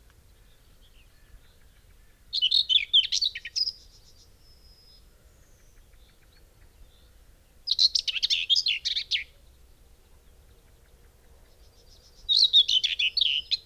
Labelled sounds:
Common Whitethroat (Curruca communis)